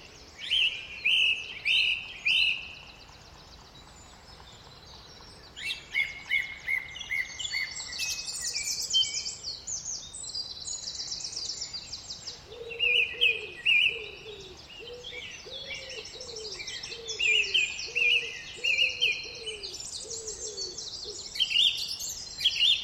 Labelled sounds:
Song Thrush (Turdus philomelos)
- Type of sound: song